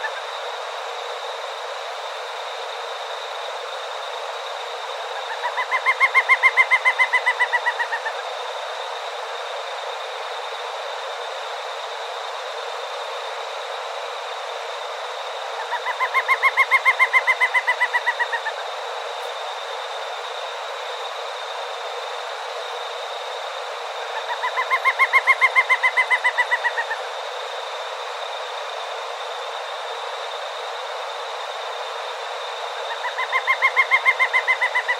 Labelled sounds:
Koepcke's Screech Owl (Megascops koepckeae)
- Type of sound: song